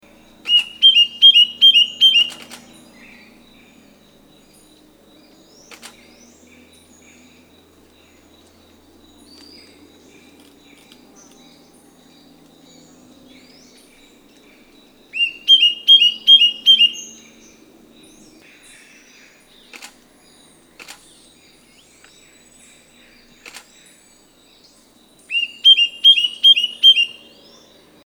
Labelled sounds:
Willis's Antbird (Cercomacroides laeta)
- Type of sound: song
- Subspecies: sabinoi
- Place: Santa Rita, Paraíba, Brazil
- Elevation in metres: 20
- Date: 2016-04-02 06:00
- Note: Other species not identified singing in the background